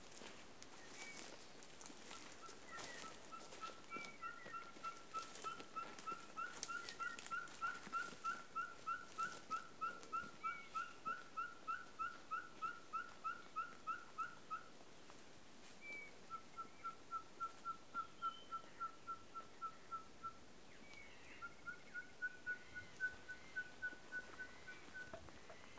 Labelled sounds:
Ferruginous Pygmy Owl (Glaucidium brasilianum)
- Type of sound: song
- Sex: male
- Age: adult
- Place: MN Montecano; Paraguaná, Municipio Falcón, Falcón, Venezuela
- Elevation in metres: 220
- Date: 2023-09-28 08:00